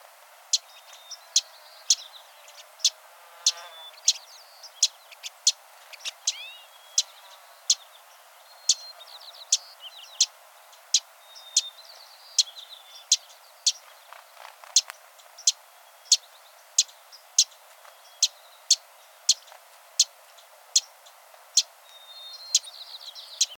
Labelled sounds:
Wilson's Warbler (Cardellina pusilla)
- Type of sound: call